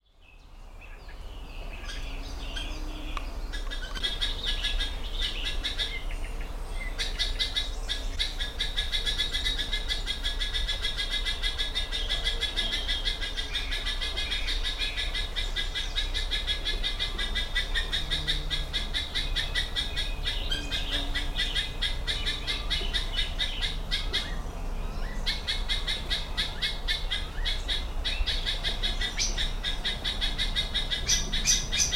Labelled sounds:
New Zealand Bellbird (Anthornis melanura)
- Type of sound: alarm call
- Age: adult
- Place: Pōhara, Golden Bay, Tasman District, Tasman, New Zealand
- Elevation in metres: 10
- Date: 2016-06-25 07:30
- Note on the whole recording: Recorded in my backyard in Pohara, Golden Bay. This call is the noise the bellbirds make when they are annoyed or alarmed about something. Probably the presence of one of the neighbourhood cats, which I couldn't see but the bellbird could. Later the blackbirds started giving their alarm call too